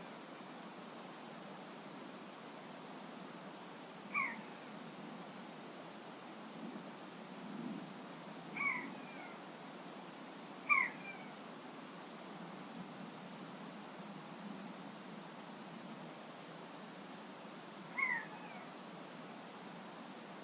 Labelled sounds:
Eurasian Jay (Garrulus glandarius)
- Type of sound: call